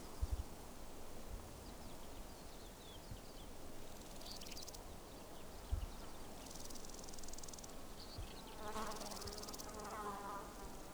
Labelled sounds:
Northern Wheatear (Oenanthe oenanthe)
- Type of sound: song